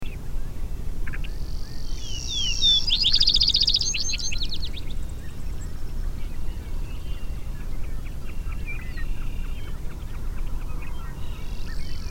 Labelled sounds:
Vesper Sparrow (Pooecetes gramineus)
- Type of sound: song
- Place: Marble Hot Springs Rd, Sierra Valley, Plumas County, California, United States
- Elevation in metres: 1500
- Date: 2014-06-08 07:16